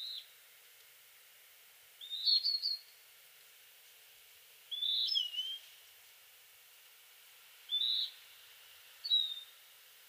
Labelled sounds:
Western Wood Pewee (Contopus sordidulus)
- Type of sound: call